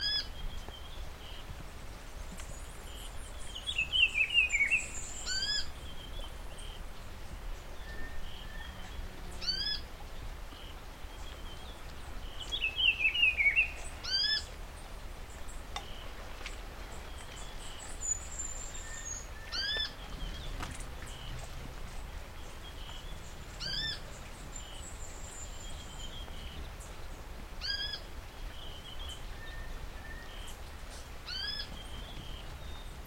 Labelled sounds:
Black-billed Peppershrike (Cyclarhis nigrirostris)
- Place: Galapagos road. San Jose Palmar. Choco, Colombia
- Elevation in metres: 1800
- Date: 2008-07-15 10:20